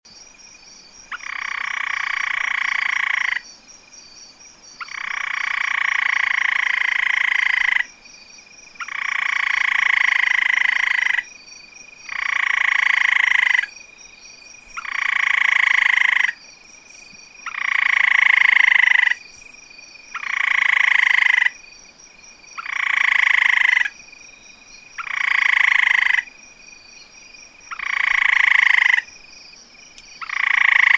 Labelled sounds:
Stiles's Tapaculo (Scytalopus stilesi)
- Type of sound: song
- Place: RNA Arrierito Antioqueño, Anorí, Antioquia, Colombia
- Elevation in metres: 1800
- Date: 2011-06-16 15:20
- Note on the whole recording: natural vocalization; song from a male bird beside the trail, singing from about 1m up in a small sapling